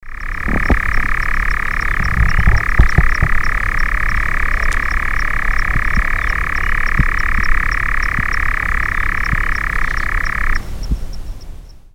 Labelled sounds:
Long-tailed Nightjar (Caprimulgus climacurus)
- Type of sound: song
- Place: Rosso, Trarza, Mauritania
- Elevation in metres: 13
- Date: 2016-01-29 19:30